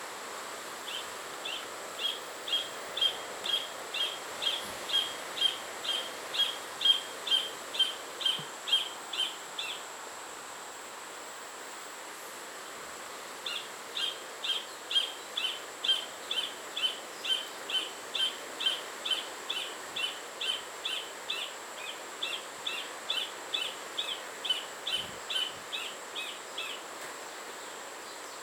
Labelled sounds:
Pacific Kingfisher (Todiramphus sacer)
- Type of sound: call
- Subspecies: erromangae
- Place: Ilvualam plantation, Vanuatu
- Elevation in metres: 22
- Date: 2020-12-10 16:08